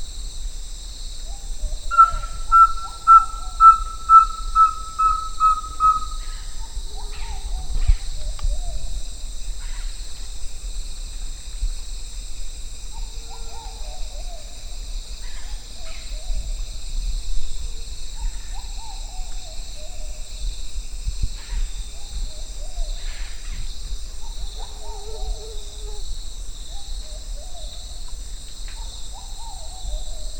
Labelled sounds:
Rusty-belted Tapaculo (Liosceles thoracicus)
- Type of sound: song